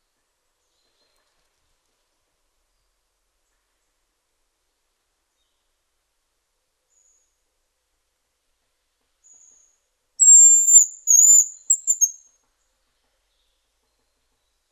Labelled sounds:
Hazel Grouse (Tetrastes bonasia)